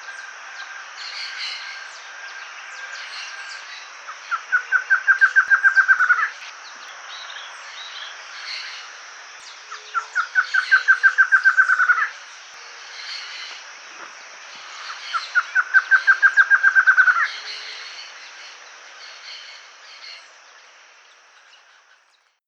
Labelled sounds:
Bar-crested Antshrike (Thamnophilus multistriatus)
- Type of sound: song